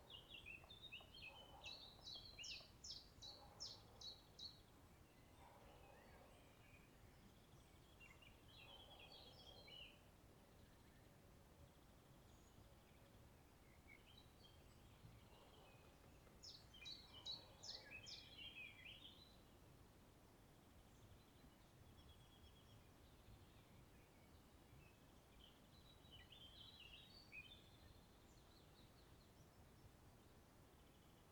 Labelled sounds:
Common Chiffchaff (Phylloscopus collybita)